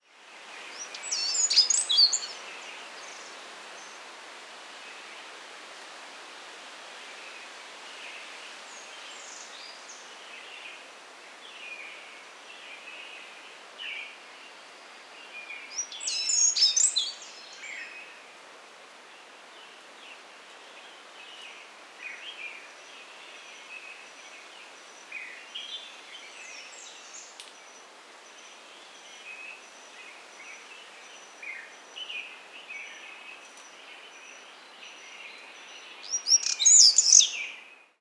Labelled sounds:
Reunion Stonechat (Saxicola tectes)
- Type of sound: song
- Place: Forêt de Mare Longue, Saint-Philippe, Reunion Island, France
- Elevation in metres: 130
- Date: 2017-09-27 15:25
- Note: Same bird as XC462793. High-pass filtered (1000Hz, 6dB)